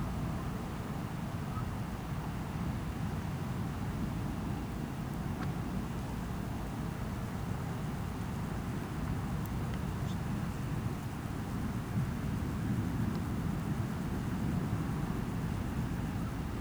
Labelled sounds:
Italian Dune Grasshopper (Omocestus uvarovi)
- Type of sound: calling song